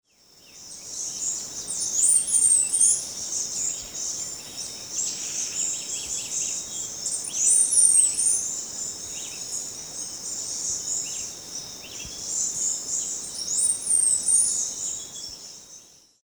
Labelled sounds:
Chestnut-capped Brushfinch (Arremon brunneinucha)
- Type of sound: song
- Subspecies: inornatus
- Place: Esmeraldas: Reserva Jatun Sacha de Bilsa, Ecuador
- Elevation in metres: 550